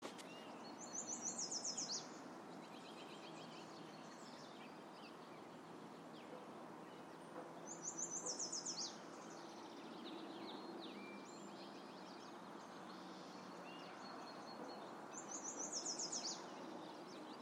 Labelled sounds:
American Yellow Warbler (Setophaga aestiva)
- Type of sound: song
- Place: Lynden, Whatcom County, Washington, United States
- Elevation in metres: 10
- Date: 2019-05-10 05:30
- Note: Singing from (likely) cottonwood trees in a riparian corridor surrounded by farmland